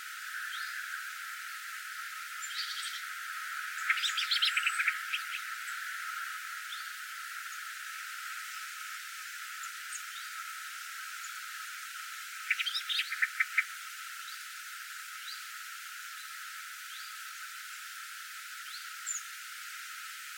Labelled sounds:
Common Blackbird (Turdus merula)
- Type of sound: subsong